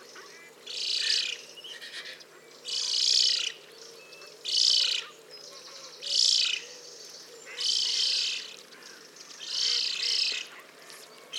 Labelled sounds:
Eurasian Spoonbill (Platalea leucorodia)
- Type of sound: call